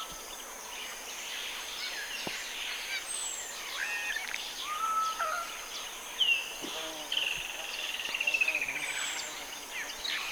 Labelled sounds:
Western Banded Snake Eagle (Circaetus cinerascens)
- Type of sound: call